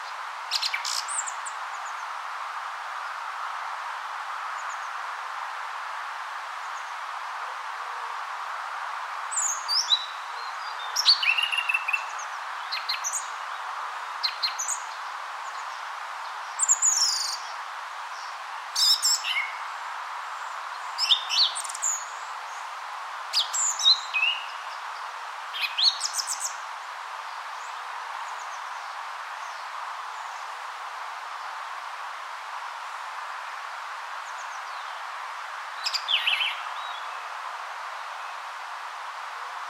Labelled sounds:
Song Thrush (Turdus philomelos)
- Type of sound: song